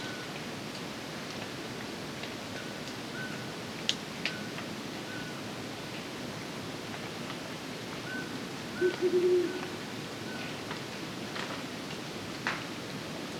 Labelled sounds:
Brown Wood Owl (Strix leptogrammica)
- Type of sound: song